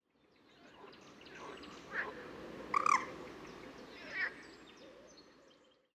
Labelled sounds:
Common Moorhen (Gallinula chloropus)
- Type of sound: call
- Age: adult
- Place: Arrondissement de Toulouse (near Cornebarrieu), Haute-Garonne, Occitanie, France
- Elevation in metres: 160
- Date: 2023-05-02 09:32
- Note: One call